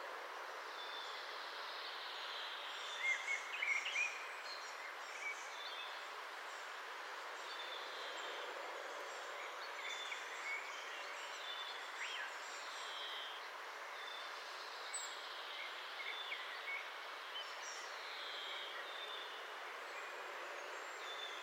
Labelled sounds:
Red-breasted Flycatcher (Ficedula parva)
- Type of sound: song